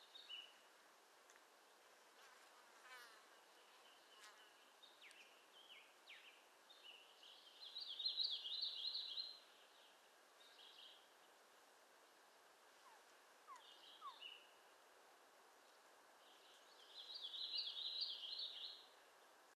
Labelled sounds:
Painted Whitestart (Myioborus pictus)
- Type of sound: song